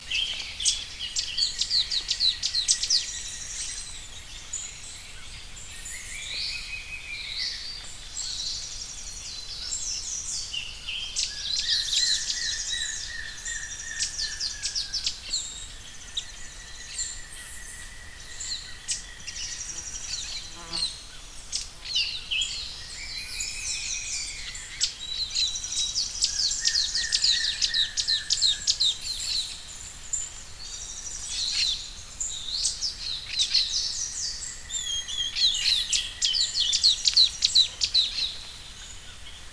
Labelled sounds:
Streak-capped Antwren (Terenura maculata)
- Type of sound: call
- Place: Intervales National Park, Sao Paulo, Brazil
- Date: 2004-08-05 10:15
- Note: ID certainty 100%. (Archiv. tape 331 side A track 19 seq. A)